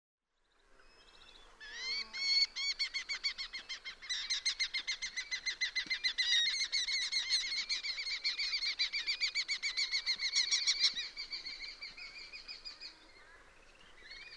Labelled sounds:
Red-footed Falcon (Falco vespertinus)
- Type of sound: call
- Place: Korghalzyn, Kazakhstan
- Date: 2023-05-28 15:00